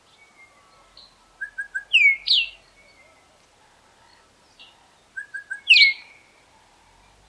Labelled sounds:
Bokmakierie (Telophorus zeylonus)
- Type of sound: song
- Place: Rietvlei nr 2, Montagu, Western Cape, South Africa
- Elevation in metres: 440
- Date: 2017-09-19 07:33
- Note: bokmakiecho song phrase Sparrow chirp also. Very hard to get any clean recordings of any other bird calls with that dude around at the mo